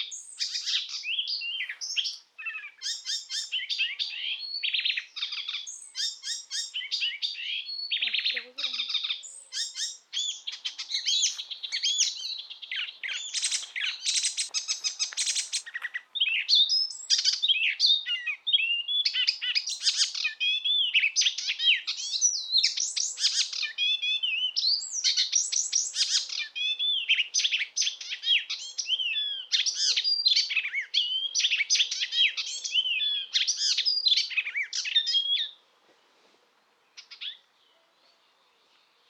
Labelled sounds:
Icterine Warbler (Hippolais icterina)
- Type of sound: song